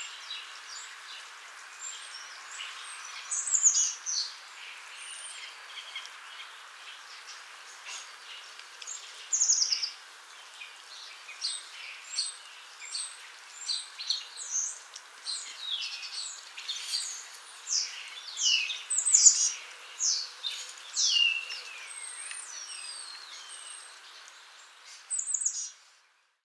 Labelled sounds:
Eurasian Blue Tit (Cyanistes caeruleus)
- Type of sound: call